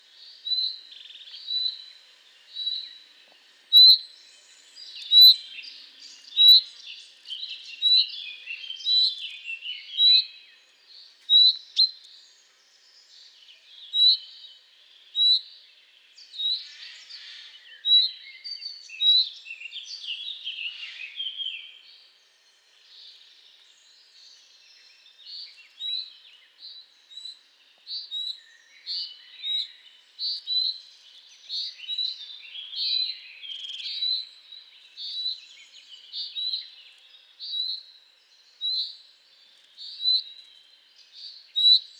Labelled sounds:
Common Chaffinch (Fringilla coelebs)
- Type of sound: call
- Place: Longchaumois, Jura, Bourgogne Franche-Comté, France
- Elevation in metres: 1400
- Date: 2018-06-27 06:30